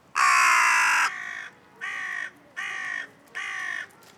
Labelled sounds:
Carrion Crow (Corvus corone)
- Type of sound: call
- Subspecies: corone
- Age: adult
- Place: Jardin des Plantes, Paris, Paris, Île-de-France, France
- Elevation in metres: 40
- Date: 2019-12-08 15:00
- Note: W145 giving a prolonged caw, then another crow calling during a territorial dispute in roost territory. Distance: <5m Equipment: Tascam DR-100mkIII + Sennheiser ME66/K6 + Rycote Super Softie Edits: none